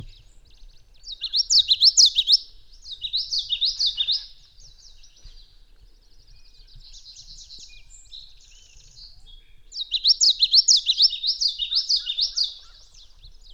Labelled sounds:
Common Yellowthroat (Geothlypis trichas)
- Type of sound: song
- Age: adult
- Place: Clover Creek, Lincoln County, Nevada, United States
- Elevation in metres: 1400
- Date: 2021-05-14 05:30
- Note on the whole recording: The recording is normalized. Two birds singing in a wetland pond created by the creek. In cattails, bulrush, and willows